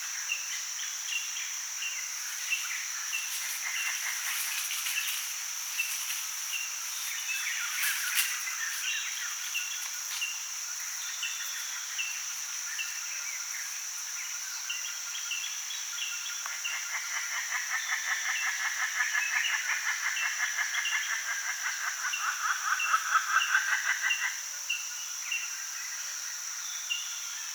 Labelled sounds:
Piping Hornbill (Bycanistes fistulator)
- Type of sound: call
- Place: Semuliki Forest NP, Uganda
- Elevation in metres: 700
- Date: 2018-08-03 09:00
- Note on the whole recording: Second set of calls from same individual, XC432534, after flying to another tall dead tree in large swamp at Simuliki National Park